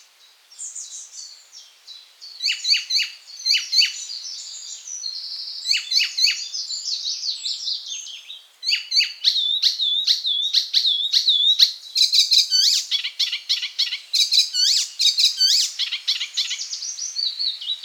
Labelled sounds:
Icterine Warbler (Hippolais icterina)